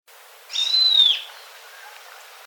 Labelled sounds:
Stripe-backed Antbird (Myrmorchilus strigilatus)
- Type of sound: call
- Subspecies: strigilatus
- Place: Boa Nova, BA - dry forest, Brazil
- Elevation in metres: 650
- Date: 2004-09-15 00:00